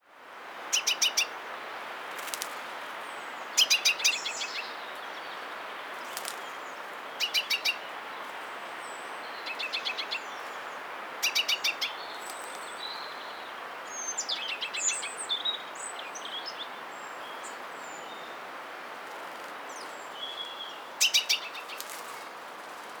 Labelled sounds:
Common Chaffinch (Fringilla coelebs)
- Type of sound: call
- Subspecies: maderensis
- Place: Madeira, Madeira, Portugal
- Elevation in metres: 850
- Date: 2016-05-02 09:50